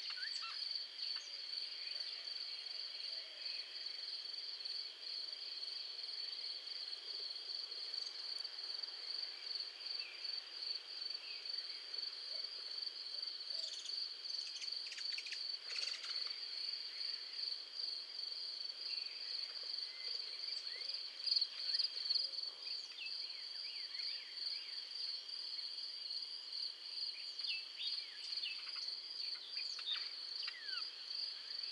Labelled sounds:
Hooded Oriole (Icterus cucullatus)